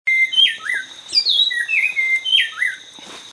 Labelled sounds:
Sooty-headed Wren (Pheugopedius spadix)
- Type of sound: song
- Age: adult
- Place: La Vega, Cundinamarca, Colombia
- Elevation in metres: 1300
- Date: 2022-11-14 08:00